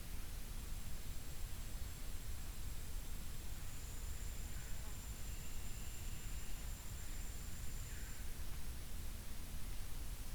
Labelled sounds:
Black-faced Antthrush (Formicarius analis)
- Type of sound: song